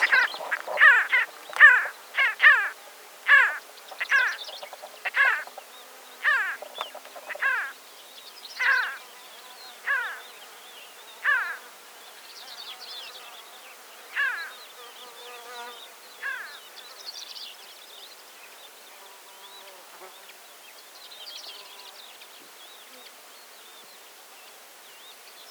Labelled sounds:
Pin-tailed Sandgrouse (Pterocles alchata)
- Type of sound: call, flight call, flock calling and taking off
- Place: Tudela (near Ablitas), Navarra, Navarra, Spain
- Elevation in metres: 380
- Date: 2018-07-03 07:00